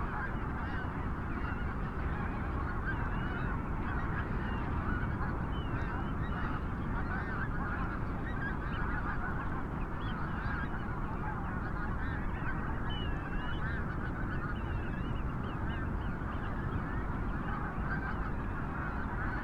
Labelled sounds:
Pink-footed Goose (Anser brachyrhynchus)